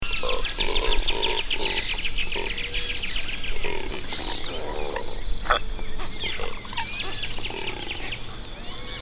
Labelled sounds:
Neotropic Cormorant (Nannopterum brasilianum)
- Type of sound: call
- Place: Reserva Ecológica de Guapi Açu (REGUA), RJ, Brazil
- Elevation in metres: 30
- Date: 2014-09-11 05:48
- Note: Overnight roosting birds awakening on snag in middle of main wetland pond. Signal amplified several dB